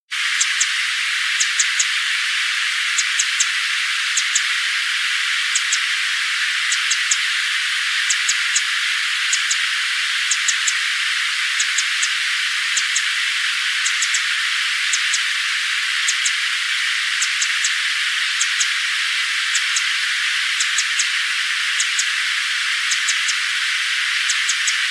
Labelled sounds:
Pacific Wren (Troglodytes pacificus)
- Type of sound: alarm call, call
- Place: Tonto Creek Fish Hatchery, Gila County, Arizona, United States
- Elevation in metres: 1900
- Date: 2015-11-22 13:30